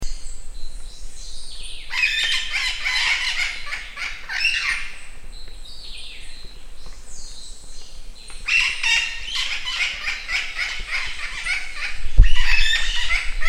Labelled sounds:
Puerto Rican Amazon (Amazona vittata)
- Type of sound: call
- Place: Puerto Rico-, Puerto Rico
- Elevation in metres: 340
- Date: 2014-03-04 09:02
- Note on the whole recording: This recording is currently restricted. Explain this. Two birds (same as XC173407 and XC173410) perched in canopy ~25m up, yammering. Silence gap spans about a minute and a half. Habitat is humid montane forest 25-30m high